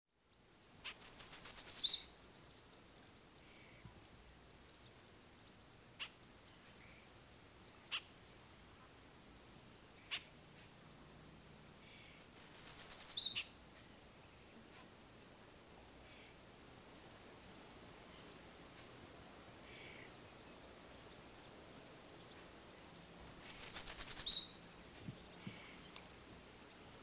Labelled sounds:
American Yellow Warbler (Setophaga aestiva)
- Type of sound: song
- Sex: male
- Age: adult
- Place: Okanagan Lake Resort, British Columbia, Canada
- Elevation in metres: 400
- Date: 1992-06-10 07:30
- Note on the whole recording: Stereo with two Sennheiser mics. Analog cassette tape